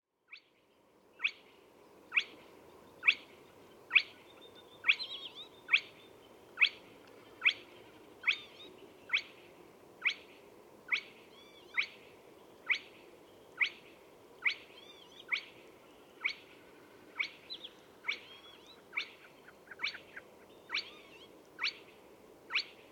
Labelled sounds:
Spotted Crake (Porzana porzana)
- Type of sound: song
- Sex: male
- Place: Pumphusängen, Ågesta, Sweden
- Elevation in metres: 30
- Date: 2022-05-13 22:00
- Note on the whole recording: Male displaying on breeding territory